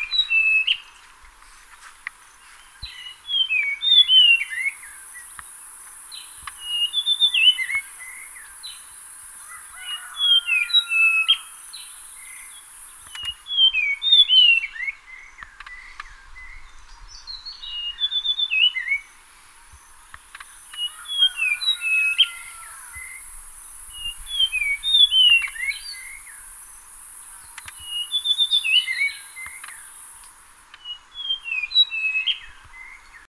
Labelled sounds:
Brown Scrub Robin (Cercotrichas signata)
- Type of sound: song